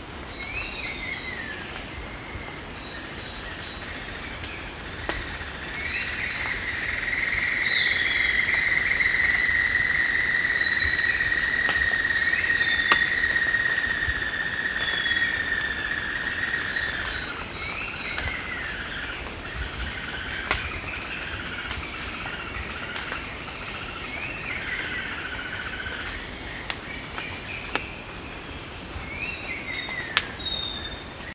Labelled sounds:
Plain-brown Woodcreeper (Dendrocincla fuliginosa)
- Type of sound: song